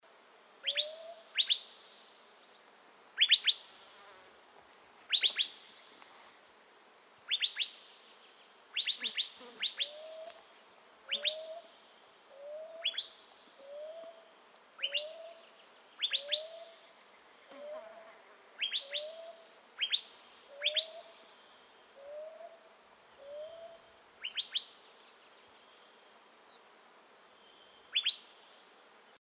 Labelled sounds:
Curve-billed Thrasher (Toxostoma curvirostre)
- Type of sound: call
- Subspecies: palmeri
- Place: Alamo Canyon, Organ Pipe Cactus N.M., Arizona, United States
- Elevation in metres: 700
- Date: 2012-08-20 08:59